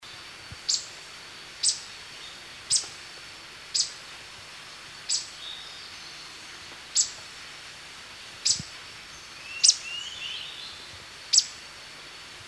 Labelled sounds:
Dusky Leaftosser (Sclerurus obscurior)
- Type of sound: call
- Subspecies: peruvianus
- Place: Napo: Napo Galeras, Ecuador
- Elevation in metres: 1175
- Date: 2005-04-01 07:35